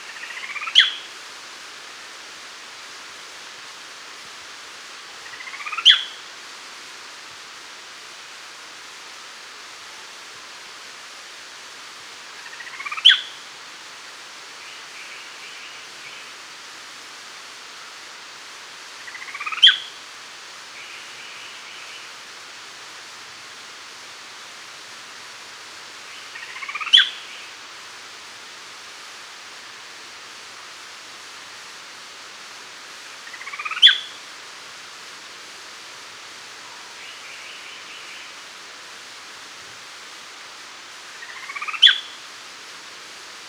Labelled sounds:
Greyish Mourner (Rhytipterna simplex)